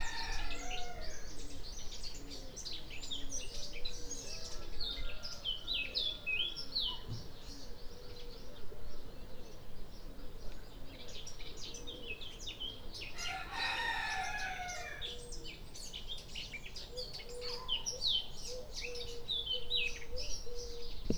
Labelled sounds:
Eurasian Blackcap (Sylvia atricapilla)
- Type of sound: song
- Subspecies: gularis
- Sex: male
- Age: adult
- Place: Quinta da Vinagreira, Angra do Heroísmo, Açores, Portugal
- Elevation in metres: 130
- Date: 2023-04-25 09:36